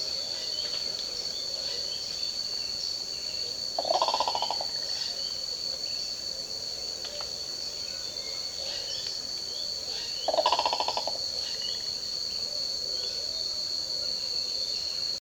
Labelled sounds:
Green Ibis (Mesembrinibis cayennensis)
- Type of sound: call